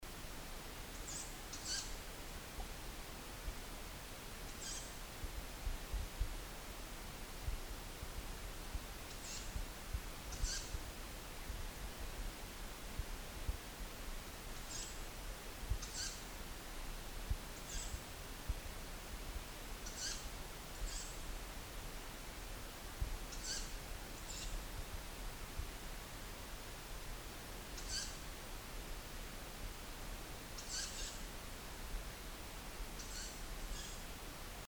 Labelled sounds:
Tawny Owl (Strix aluco)
- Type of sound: begging call
- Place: Haunstetter Wald, Schwaben, Bayern, Germany
- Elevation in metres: 500
- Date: 2017-06-17 23:00